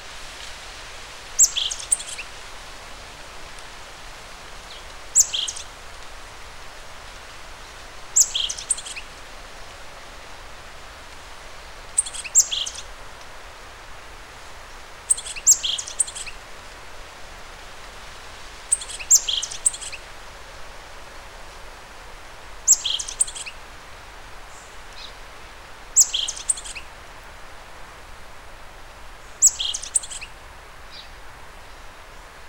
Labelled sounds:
Olive-backed Euphonia (Euphonia gouldi)
- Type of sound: song